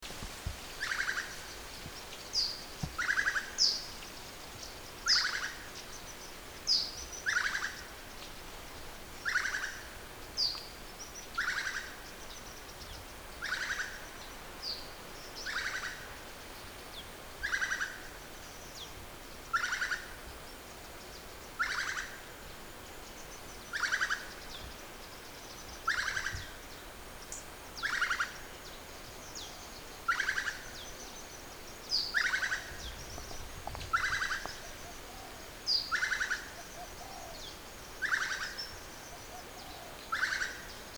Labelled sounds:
Great Slaty Woodpecker (Mulleripicus pulverulentus)
- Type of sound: song
- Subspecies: harterti
- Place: Andong Bor Community Forest, Oddar Meanchey Province, Cambodia
- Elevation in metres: 60
- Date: 2010-11-06 18:40